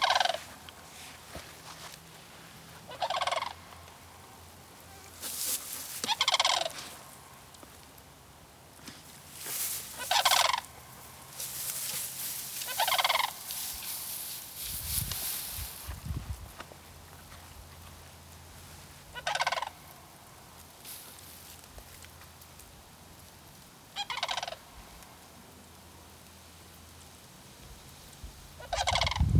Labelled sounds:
Sandhill Crane (Antigone canadensis)
- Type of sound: call